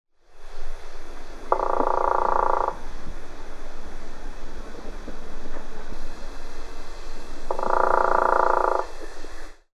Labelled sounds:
Kaempfer's Woodpecker (Celeus obrieni)
- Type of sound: drumming
- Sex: male
- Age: adult
- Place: Dois Irmãos do Tocantins, Dois Irmãos do Tocantins, Tocantins, Brazil
- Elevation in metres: 260
- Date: 2019-11-13 09:00